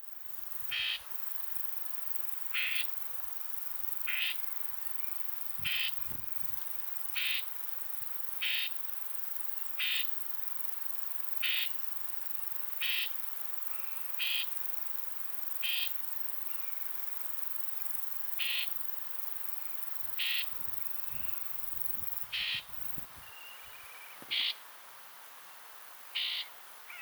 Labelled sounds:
Common Whitethroat (Curruca communis)
- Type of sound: call
- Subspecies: communis
- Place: Chauvilly, Gex, Ain, France
- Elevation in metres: 550
- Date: 2018-07-20 12:30